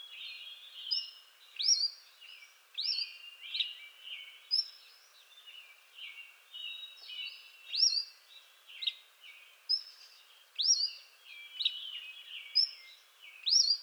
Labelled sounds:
Cordilleran Flycatcher (Empidonax occidentalis)
- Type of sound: dawn song